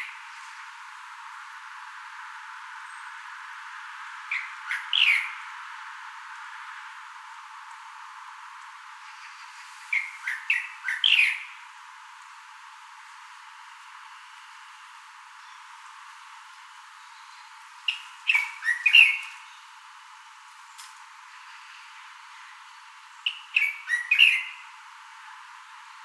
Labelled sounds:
Light-vented Bulbul (Pycnonotus sinensis)
- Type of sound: song